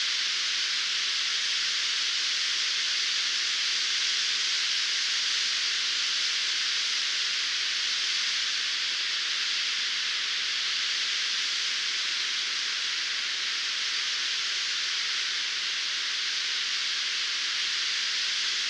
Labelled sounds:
Brambling (Fringilla montifringilla)
- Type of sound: call